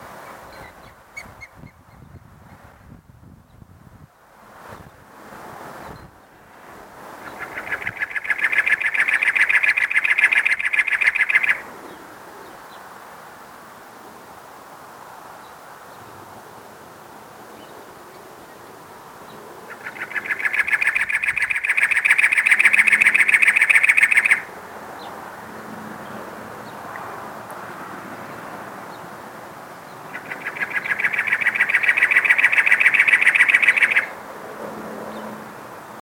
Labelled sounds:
Cactus Wren (Campylorhynchus brunneicapillus)
- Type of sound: song